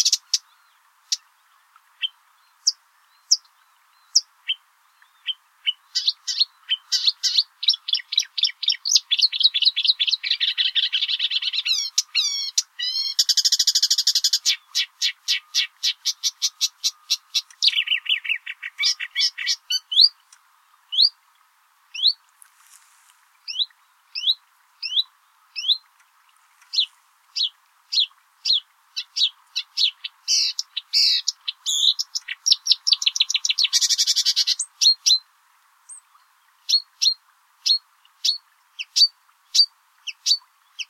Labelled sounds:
Marsh Warbler (Acrocephalus palustris)
- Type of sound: song